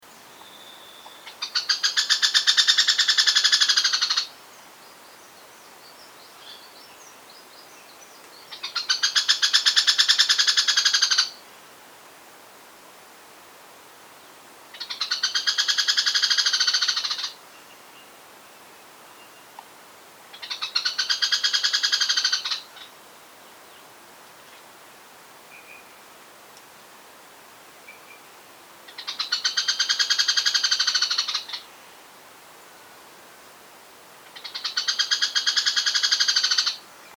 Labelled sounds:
Buff-browed Foliage-gleaner (Syndactyla rufosuperciliata)
- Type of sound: song
- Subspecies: cabanisi
- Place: Tapichalaca NR, Zamora Chinchipe, Ecuador
- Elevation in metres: 2600
- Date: 2018-03-31